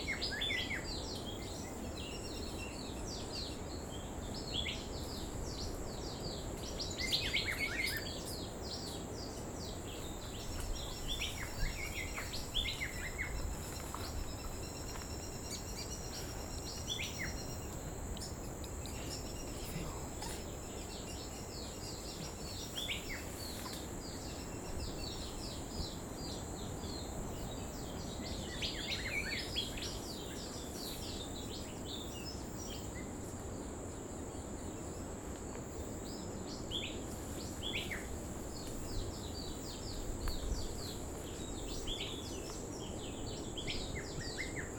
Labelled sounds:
Melanesian Whistler (Pachycephala chlorura)
- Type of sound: song